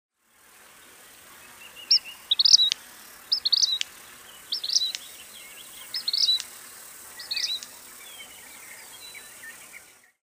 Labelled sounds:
Vermilion Flycatcher (Pyrocephalus obscurus)
- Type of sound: bill snaps, flight song
- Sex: male
- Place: Falcon County Park (near Falcon State Park), Starr Co, Texas, United States
- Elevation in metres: 100
- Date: 2015-05-10 18:11